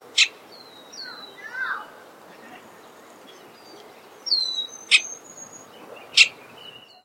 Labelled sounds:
Bullock's Oriole (Icterus bullockii)
- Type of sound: call
- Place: Logan, Cache County, Utah, United States
- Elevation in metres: 1400
- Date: 2010-05-15 15:11